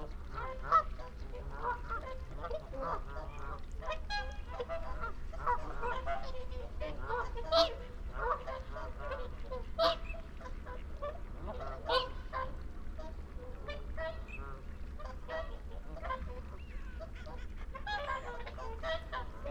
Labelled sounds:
Whooper Swan (Cygnus cygnus)